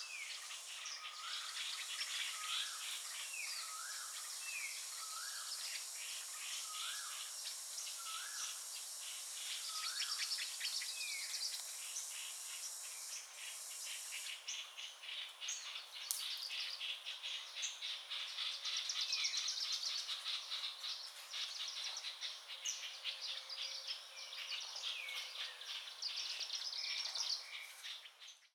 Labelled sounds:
Streak-eared Bulbul (Pycnonotus conradi)
- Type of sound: call